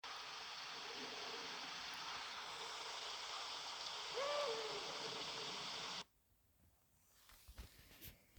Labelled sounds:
Eurasian Eagle-Owl (Bubo bubo)
- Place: Bad Liebenstein, Germany
- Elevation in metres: 330
- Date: 2023-01-19 20:30
- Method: in the hand
- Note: Is this a Bubo bubo? Please hear file with loud sound